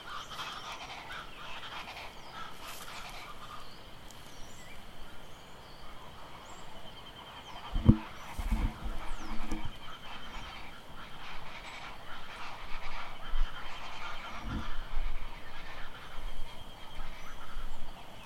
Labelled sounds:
Colombian Chachalaca (Ortalis columbiana)
- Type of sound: song